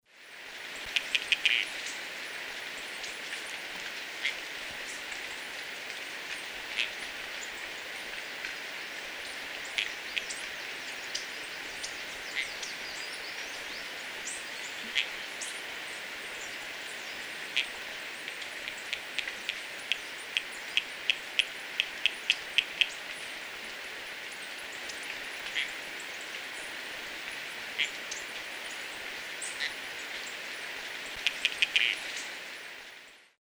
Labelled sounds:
Red-crested Cotinga (Ampelion rubrocristatus)
- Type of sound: call, song
- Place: Pichincha: Yanacocha, Volcán Pichincha, Ecuador
- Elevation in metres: 3500